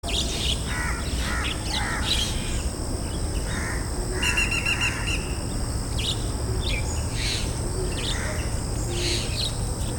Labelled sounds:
Black-rumped Flameback (Dinopium benghalense)
- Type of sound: call
- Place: Bardez (near Calangute), North Goa, Goa, India
- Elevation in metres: 10
- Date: 2014-11-17 06:00